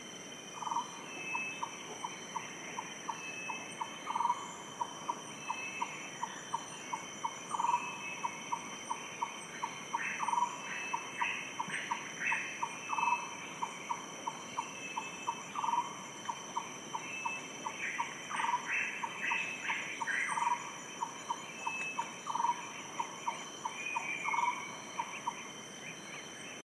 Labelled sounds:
Yellow-crowned Barbet (Psilopogon henricii)
- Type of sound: call
- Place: Taman Negara NP (near Kuala Tahan), Pahang, Malaysia Pennisular, Malaysia
- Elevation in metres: 90
- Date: 2020-02-16 18:50
- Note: twilight